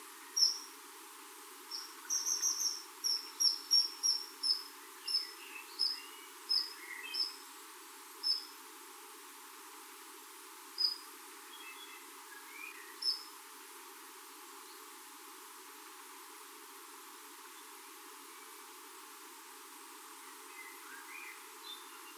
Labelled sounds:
Common Kingfisher (Alcedo atthis)
- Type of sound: flight call
- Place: Bobingen / Schwettinger -in Bayern, Germany
- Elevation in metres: 516
- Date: 2018-07-09